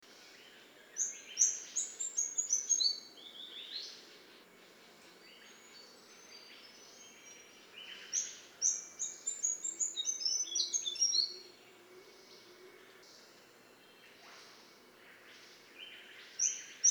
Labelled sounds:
Rufous Fantail (Rhipidura rufifrons)
- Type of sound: song
- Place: Mount Hypipamee NP, Atherton Tableland Qld, Australia
- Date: 2011-12-26 07:49